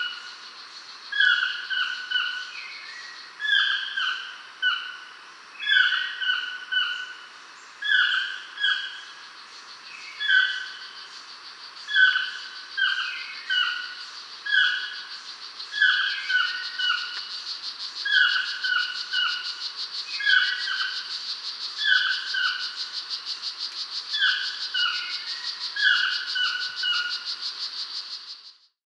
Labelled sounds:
Yellow-throated Toucan (Ramphastos ambiguus)
- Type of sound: song